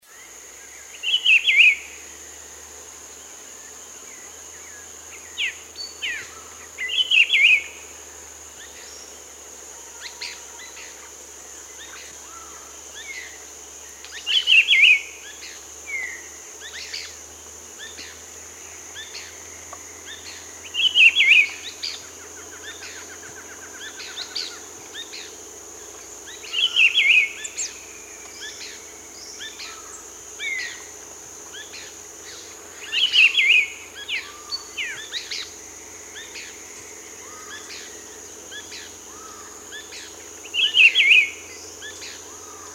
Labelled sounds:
Rufous-browed Peppershrike (Cyclarhis gujanensis)
- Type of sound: song
- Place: Roraima. Rio Uraricoera. Ferry on RR-319, Brazil
- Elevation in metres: 70
- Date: 2001-07-10 17:15
- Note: Track beside river on east side of ferry - riverine vegetation